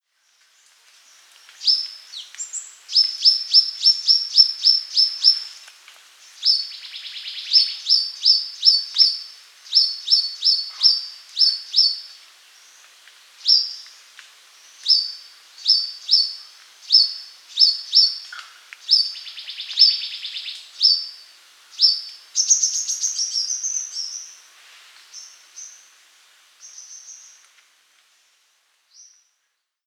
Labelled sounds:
Purple-throated Sunbird (Leptocoma sperata)
- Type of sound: call
- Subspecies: trochilus
- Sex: female
- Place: Cayulo Streamside Trail, near Puerto Princesa, Palawan, MIMAROPA, Philippines
- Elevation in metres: 30
- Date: 2024-03-20 08:19